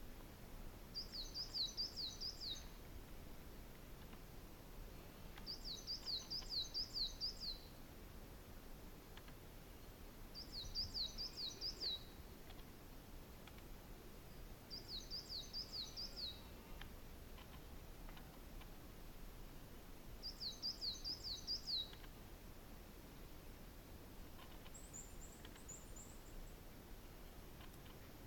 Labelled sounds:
Coal Tit (Periparus ater)
- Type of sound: song
- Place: Celle (near Faßberg), Niedersachsen, Germany
- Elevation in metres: 90
- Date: 2021-02-20 13:10